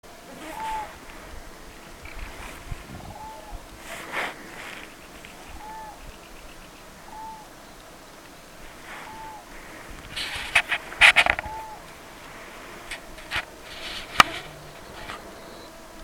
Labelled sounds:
Common Crane (Grus grus)
- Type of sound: call
- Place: Khonuu, Momskiy Natsional'nyy Ulus, Respublika Sakha (Yakutiya), Russian Federation
- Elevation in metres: 190
- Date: 2021-06-05 09:00